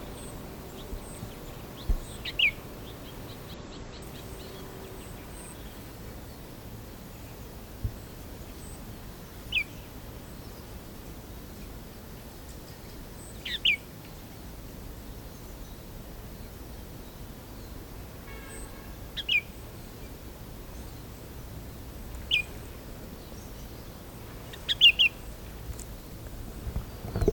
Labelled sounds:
Sooty-headed Bulbul (Pycnonotus aurigaster)
- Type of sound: call, flight call
- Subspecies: resurrectus
- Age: adult
- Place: 武宣北部新江, Laibin, Guangxi, China
- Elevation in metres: 60
- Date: 2022-08-07 11:43
- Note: zoom F1+sgh6 recorded